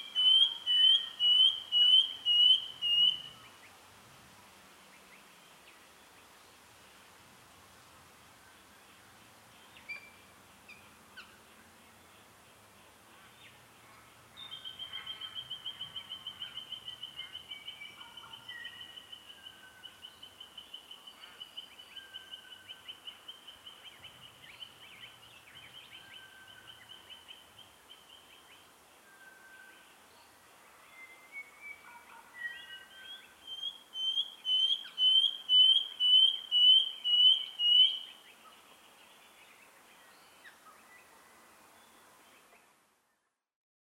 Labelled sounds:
Shining Bronze Cuckoo (Chrysococcyx lucidus)
- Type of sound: song